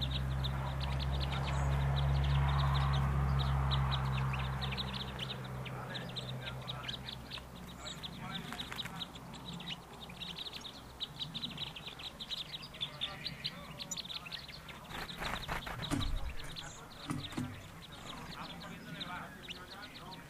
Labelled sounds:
European Goldfinch (Carduelis carduelis)